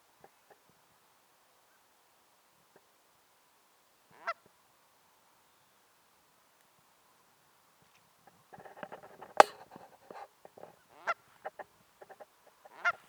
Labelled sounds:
Barnacle Goose (Branta leucopsis)